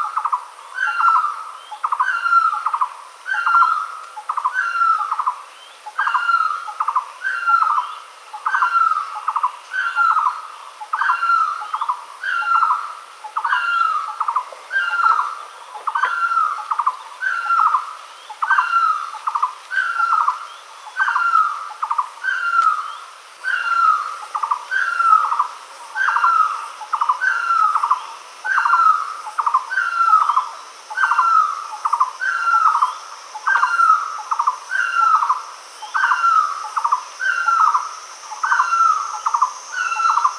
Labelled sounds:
Great Barbet (Psilopogon virens)
- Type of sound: song